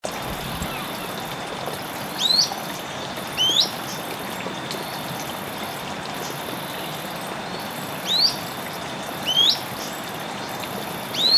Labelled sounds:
Ochre-cheeked Spinetail (Synallaxis scutata)
- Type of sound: song
- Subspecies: whitii
- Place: Salta: Aguas Calientes, Reserva Nacional Pizarro, Argentina
- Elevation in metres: 550
- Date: 2019-10-19 06:25